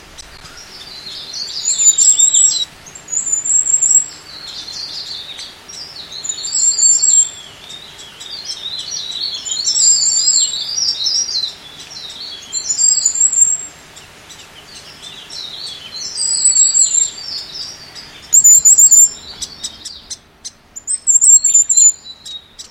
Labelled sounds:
Yellow-breasted Warbler (Phylloscopus montis)
- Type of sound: song
- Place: Mount Kinabalu, Bukit Ular trail, Sabah, Borneo, Malaysia
- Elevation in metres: 1900
- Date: 2013-08-16 09:00